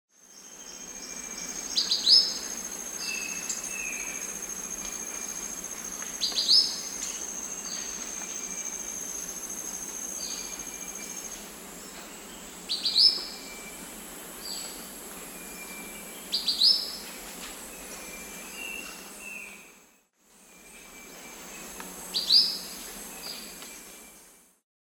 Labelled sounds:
Northern Tufted Flycatcher (Mitrephanes phaeocercus)
- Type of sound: song
- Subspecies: berlepschi
- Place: Esmeraldas: Playa de Oro, village and vicinity, Río Santiago, Ecuador
- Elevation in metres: 400
- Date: 1997-06-19